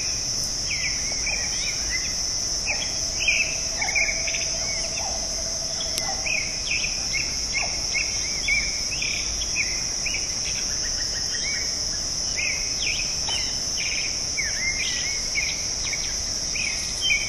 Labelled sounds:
Creamy-bellied Thrush (Turdus amaurochalinus)
- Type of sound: song